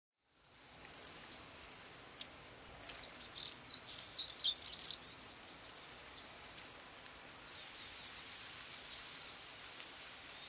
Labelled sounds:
Townsend's Warbler (Setophaga townsendi)
- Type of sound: call, flight call, song
- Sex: male
- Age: adult
- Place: Pine Creek Rd off Sunrise Hwy, Cleveland National Forest. San Diego Co, California, United States
- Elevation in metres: 1600
- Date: 2021-05-13 08:44